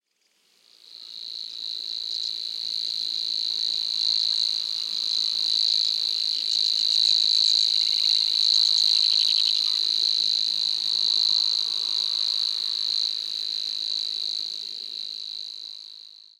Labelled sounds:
Savi's Warbler (Locustella luscinioides)
- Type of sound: song
- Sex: male
- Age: adult
- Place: Schildwolde, Midden-Groningen, Groningen, Netherlands
- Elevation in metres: 0
- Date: 2020-05-19 15:36